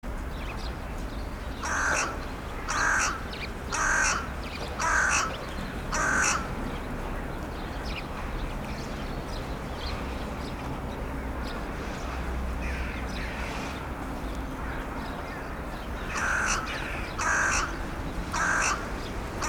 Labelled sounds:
Hooded Crow (Corvus cornix)
- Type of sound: call
- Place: Cheboksary, gorod Cheboksary, Chuvashskaya Respublika, Russian Federation
- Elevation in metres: 70
- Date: 2014-02-20 13:30